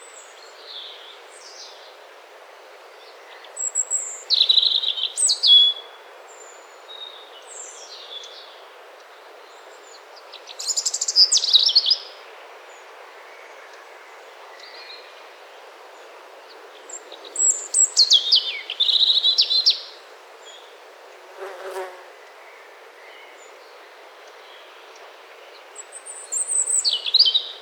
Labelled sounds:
European Robin (Erithacus rubecula)
- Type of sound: song